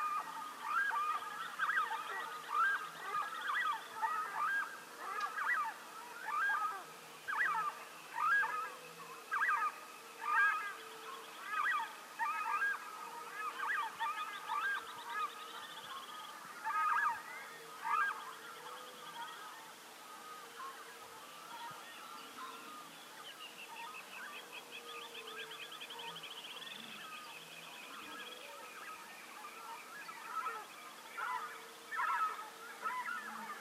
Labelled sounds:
Southern Screamer (Chauna torquata)
- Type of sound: duet